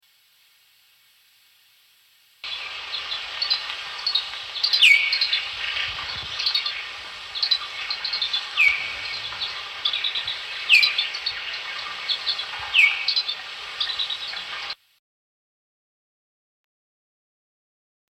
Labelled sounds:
Vietnamese Greenfinch (Chloris monguilloti)
- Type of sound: song
- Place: Tuyen Lam, Vietnam